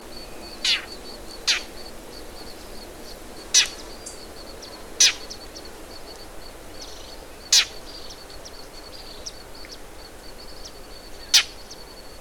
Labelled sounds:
Yellow-breasted Chat (Icteria virens)
- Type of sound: call
- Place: Boca del Cielo, Chiapas, Mexico
- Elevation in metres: 0
- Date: 2001-03-17 11:00
- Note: ID certainty 100%. (Archiv. tape 123 side B track 49 seq. A)